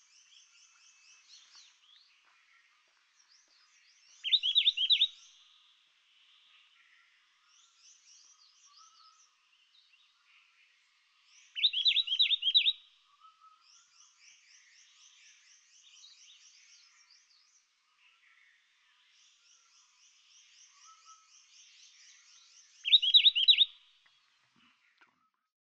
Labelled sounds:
Tawny-breasted Wren-Babbler (Spelaeornis longicaudatus)
- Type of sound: song